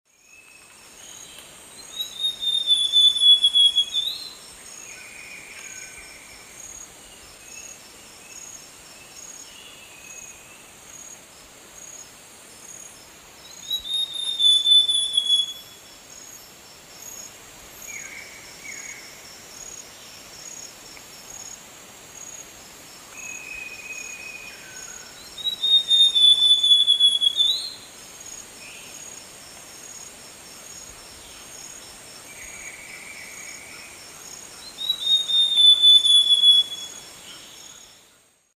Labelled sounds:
Amazonian Grosbeak (Cyanoloxia rothschildii)
- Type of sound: song
- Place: Orellana: 'Yuturi Lodge', s-bank Río Napo, Ecuador
- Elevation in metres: 220